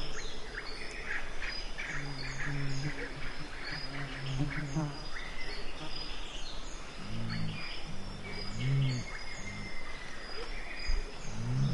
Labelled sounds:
Razor-billed Curassow (Mitu tuberosum)
- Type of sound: song